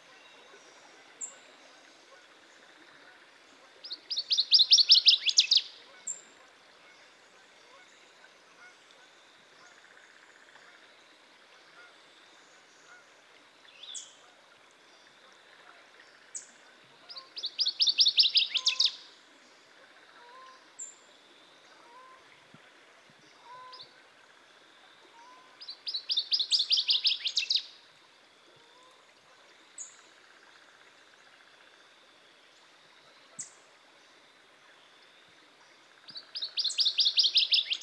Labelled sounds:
Northern Waterthrush (Parkesia noveboracensis)